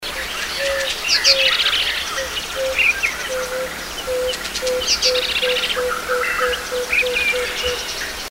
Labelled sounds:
Blue-spotted Wood Dove (Turtur afer)
- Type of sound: song
- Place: Lac Ossa Wildlife Reserve, Cameroon
- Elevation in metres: 10
- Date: 2012-03-25
- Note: Singing from farmbush next to the road